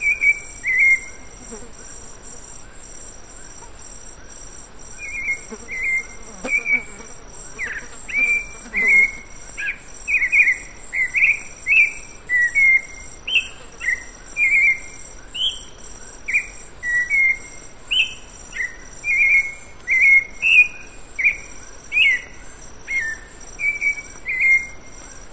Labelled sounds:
Hauxwell's Thrush (Turdus hauxwelli)
- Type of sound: song